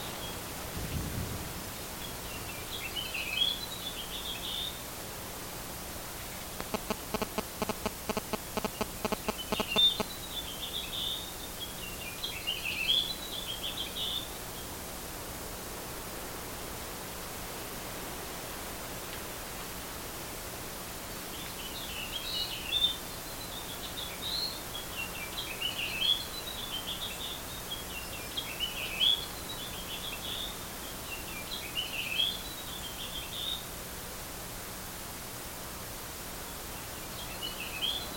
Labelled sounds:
Russet-crowned Warbler (Myiothlypis coronata)
- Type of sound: song